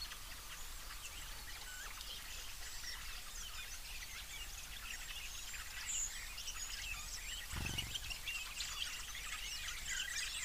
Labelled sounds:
Redwing (Turdus iliacus)